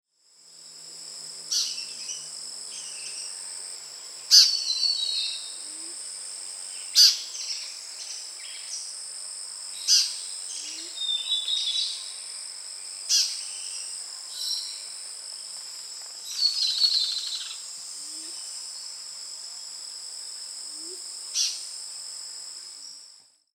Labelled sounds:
Pale-yellow Robin (Tregellasia capito)
- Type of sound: call
- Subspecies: nana
- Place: Mona Mona, Mareeba Shire, Queensland, Australia
- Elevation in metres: 460
- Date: 2023-02-10 09:00